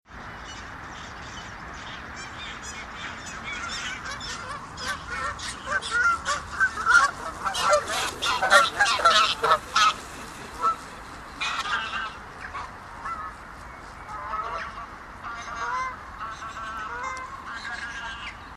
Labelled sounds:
Canada Goose (Branta canadensis)
- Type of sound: flight call
- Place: Genneper Parken, Eindhoven, Noord-Brabant, Netherlands
- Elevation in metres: 20
- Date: 2019-04-19 16:20